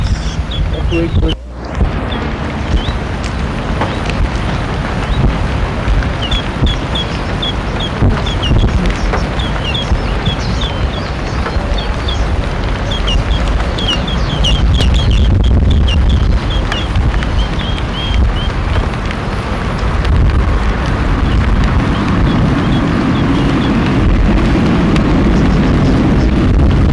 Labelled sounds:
Hunstein's Mannikin (Lonchura hunsteini)
- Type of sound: song
- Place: Wone, Pohnpei, Micronesia
- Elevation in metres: 20